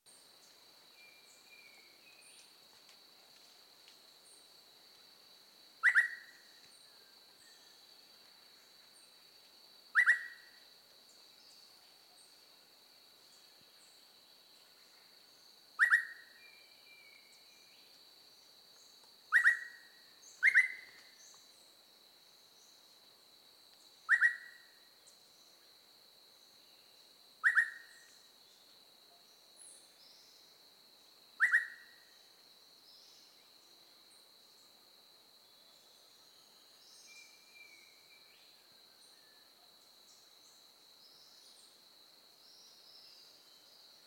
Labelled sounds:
Schwartz's Antthrush (Chamaeza turdina)
- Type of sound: call, song
- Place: Río Gazaunta cuenca alta, Miralindo, Medina, Cundinamarca, Colombia
- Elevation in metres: 1200
- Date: 1997-11-01